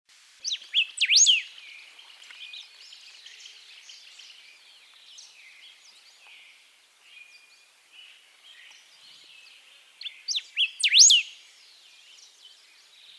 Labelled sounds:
Golden-billed Saltator (Saltator aurantiirostris)
- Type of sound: song
- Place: Presa near Comarapa, Santa Cruz, Bolivia
- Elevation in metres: 1700
- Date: 2012-12-31 08:00
- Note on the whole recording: Natural song from a bird singing scrub on ridgetop in hilly deciduous woodland